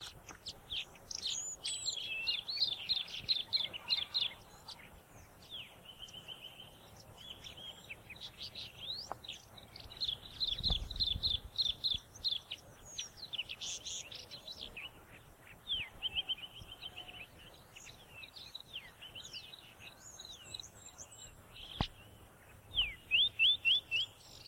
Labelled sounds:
Long-billed Crombec (Sylvietta rufescens)
- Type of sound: song
- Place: Klerksdorp, Southern DC, North West, South Africa
- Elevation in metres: 1400
- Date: 2013-12-07 06:00
- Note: Bird in thornveld near Klerksdorp